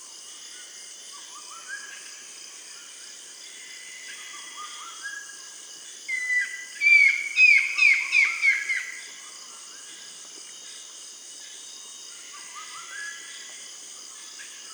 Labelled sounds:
Hook-billed Kingfisher (Melidora macrorrhina)
- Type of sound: call
- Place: Waigeo, Raja Ampat Islands, West Papua, Indonesia
- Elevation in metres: 750
- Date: 2014-12-30 04:31